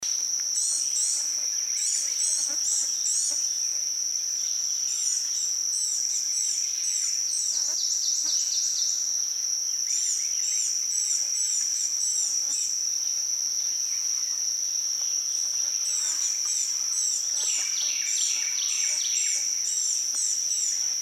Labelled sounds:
Blue-grey Gnatcatcher (Polioptila caerulea)
- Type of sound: call, song
- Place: Sherbourne NWR, Whiskey Bay Rd, Iberville Par., LA, United States
- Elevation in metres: 10
- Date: 2013-06-04 08:30
- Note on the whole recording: Natural calls and song from a bird (XC136294) as it foraged in vine (trumpet or virginia creeper) along trunk about 15m up in poplar amid sycamore-poplar-oak bottomland forest